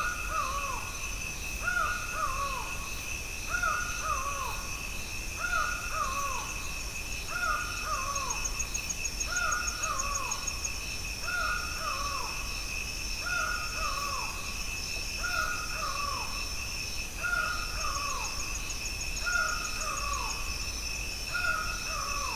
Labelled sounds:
Laughing Falcon (Herpetotheres cachinnans)
- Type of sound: song